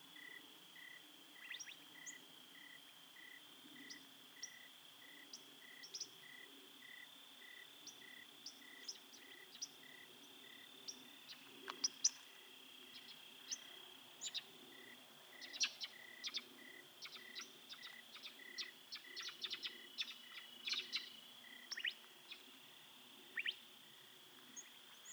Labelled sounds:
Curve-billed Thrasher (Toxostoma curvirostre)
- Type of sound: call